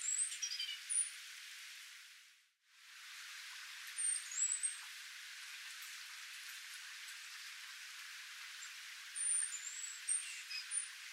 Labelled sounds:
Great Tit (Parus major)
- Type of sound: subsong